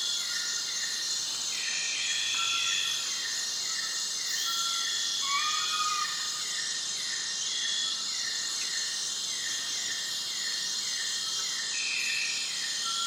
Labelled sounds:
Buffy Fish Owl (Ketupa ketupu)
- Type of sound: call